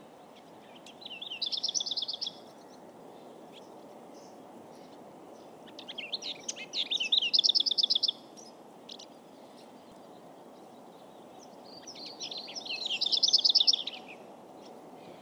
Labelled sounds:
Lesser Whitethroat (Curruca curruca)
- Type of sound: song
- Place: Sörmjöle, Umeå, Västerbottens län, Sweden
- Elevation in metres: 0
- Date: 2017-05-24 08:00